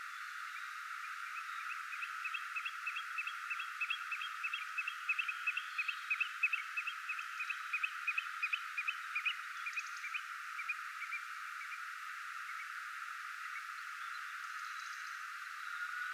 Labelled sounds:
Eurasian Stone-curlew (Burhinus oedicnemus)
- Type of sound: nocturnal flight call, song
- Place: Savigny-sur-Orge, Essonne, Île-de-France, France
- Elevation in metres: 50
- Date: 2020-04-04 04:33
- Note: Singing in flight during night migration